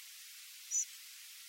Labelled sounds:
Spotted Flycatcher (Muscicapa striata)
- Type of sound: nocturnal flight call
- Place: Bremerhaven, Bremen, Germany
- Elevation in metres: 10
- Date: 2021-05-10 01:30